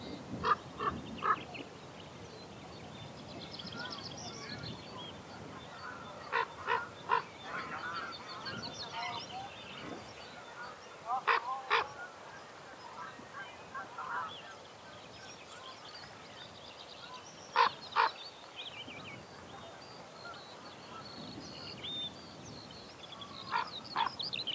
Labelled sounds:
Northern Raven (Corvus corax)
- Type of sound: call
- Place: Kalmthout, Antwerpen, Vlaanderen, Belgium
- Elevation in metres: 20
- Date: 2020-04-19 00:00